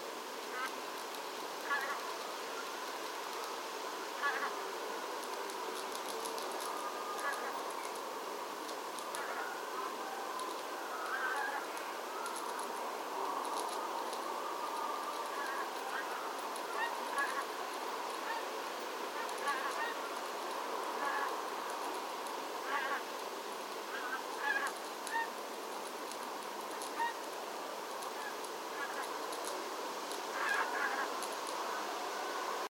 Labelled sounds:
Pink-footed Goose (Anser brachyrhynchus)
- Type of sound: nocturnal flight call